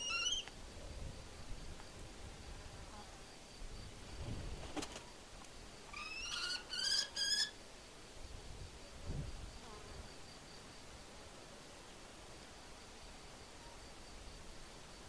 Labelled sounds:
Common Kestrel (Falco tinnunculus)
- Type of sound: call